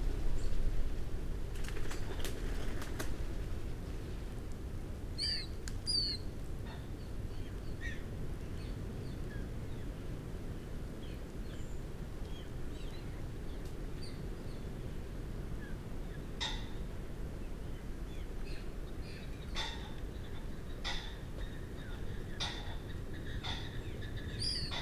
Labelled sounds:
Common Pheasant (Phasianus colchicus)